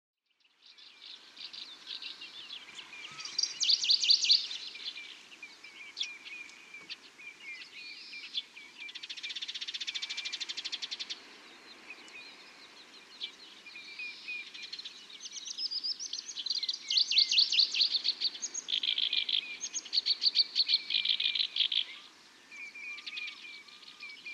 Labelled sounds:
Middendorff's Grasshopper Warbler (Helopsaltes ochotensis)
- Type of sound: song
- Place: Kiritappu area, Hokkaido, Japan
- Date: 2015-06-02 18:00